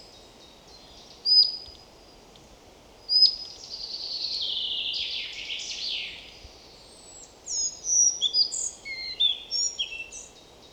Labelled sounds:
Collared Flycatcher (Ficedula albicollis)
- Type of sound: call